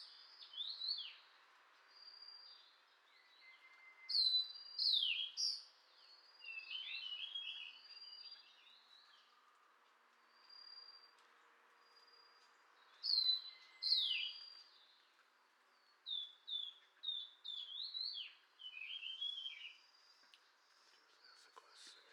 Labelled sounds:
Steere's Liocichla (Liocichla steerii)
- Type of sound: song